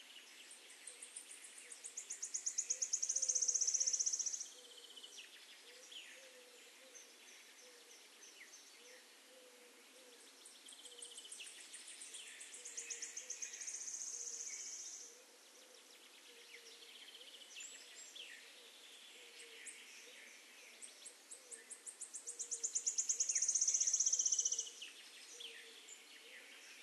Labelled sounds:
Greater Spotted Eagle (Clanga clanga)
- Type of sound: call